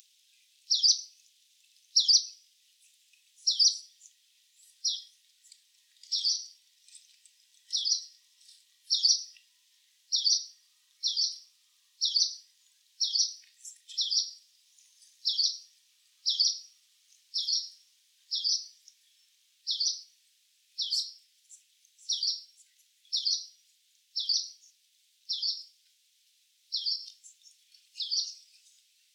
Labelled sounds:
Hume's Leaf Warbler (Phylloscopus humei)
- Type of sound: call
- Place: Rheingau-Taunus-Kreis (near Walluf), Darmstadt, Hessen, Germany
- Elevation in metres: 100
- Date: 2019-12-08 13:00